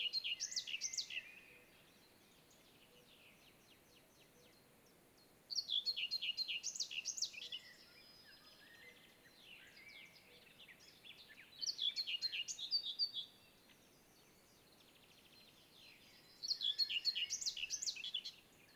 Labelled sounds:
Common Whitethroat (Curruca communis)
- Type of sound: song